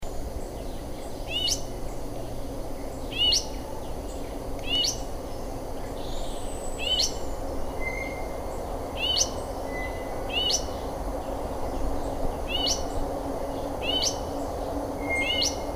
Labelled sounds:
Olive Bulbul (Iole viridescens)
- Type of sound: call
- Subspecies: cinnamomeoventris
- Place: Ban Nai Chong, Tambon Thab Prik, Amphoe Mueang Krabi, Chang Wat Krabi, Thailand
- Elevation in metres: 190
- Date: 2013-02-09 08:30